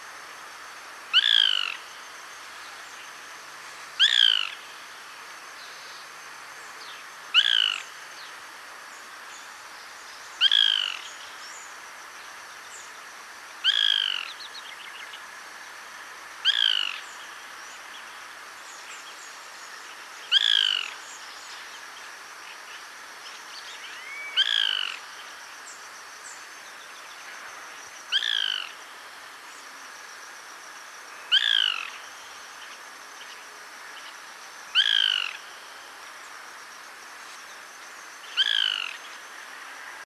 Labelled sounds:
White Woodpecker (Melanerpes candidus)